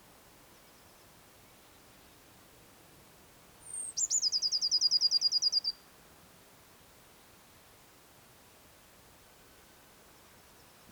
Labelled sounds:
Eurasian Blue Tit (Cyanistes caeruleus)
- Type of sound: song